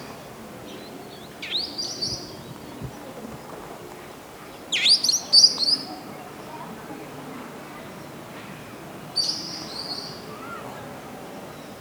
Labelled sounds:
Meyer's Parrot (Poicephalus meyeri)
- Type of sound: flight call
- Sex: female, male
- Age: adult
- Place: West Kochia (near Homa Bay), Rangwe, Homa Bay County, Kenya
- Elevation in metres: 1300
- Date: 2023-06-01 07:30